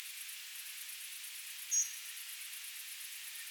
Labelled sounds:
Spotted Flycatcher (Muscicapa striata)
- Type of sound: nocturnal flight call
- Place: Bremerhaven, Bremen, Germany
- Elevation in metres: 10
- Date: 2020-09-15 03:00